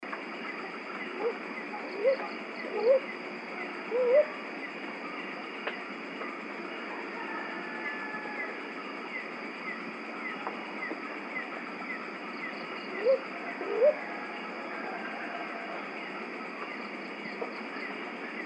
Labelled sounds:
Brown Hawk-Owl (Ninox scutulata)
- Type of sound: song
- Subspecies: borneensis
- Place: Sepilok Forest Edge Resort, Sepilok, Sabah, Borneo, Malaysia
- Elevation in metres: 20
- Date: 2014-04-03 04:21
- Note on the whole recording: Same individual as on XC173119